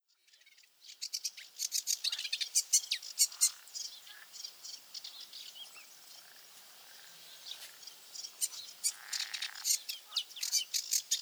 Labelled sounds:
Sedge Warbler (Acrocephalus schoenobaenus)
- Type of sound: song
- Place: Sentina Natural Regional Reserve, San Benedetto del Tronto, AP, Italy
- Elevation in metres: 0
- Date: 2018-04-05 14:00
- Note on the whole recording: The bird was singing perched on the lower part of a reed, few inches from the water and few metres from the recorder, another one replying in the background